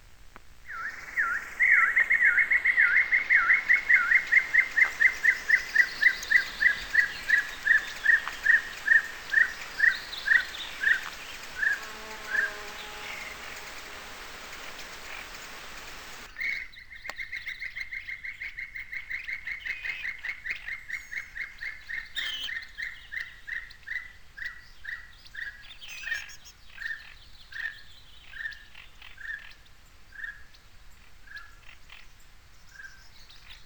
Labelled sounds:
Lesser Ground Cuckoo (Morococcyx erythropygus)
- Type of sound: song
- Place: Canyon del Sumidero, Chiapas, Mexico
- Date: 1998-11-25 07:00
- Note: ID certainty 100%. (Archiv. tape 71 side A track 16 seq. A)